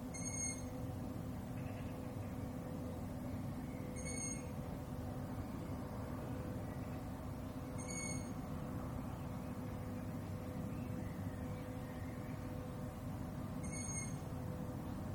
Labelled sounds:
Long-eared Owl (Asio otus)